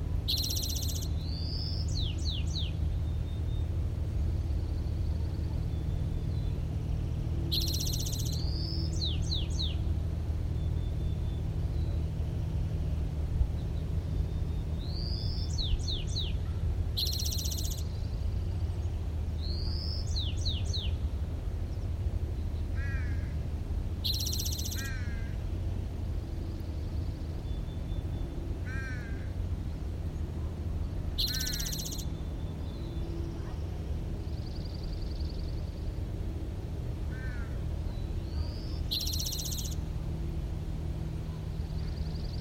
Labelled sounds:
Spotted Towhee (Pipilo maculatus)
- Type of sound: song